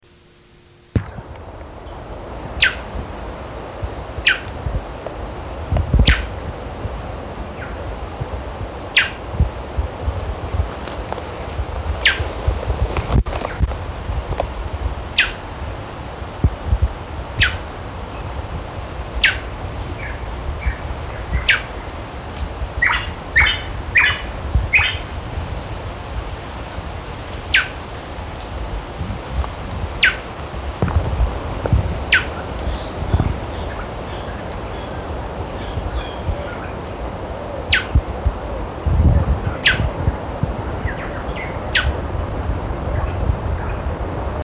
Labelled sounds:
Tongan Whistler (Pachycephala jacquinoti)
- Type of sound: call
- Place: Mount Talau National Park, Vava'u Island, Tonga
- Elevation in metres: 40
- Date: 2010-09-12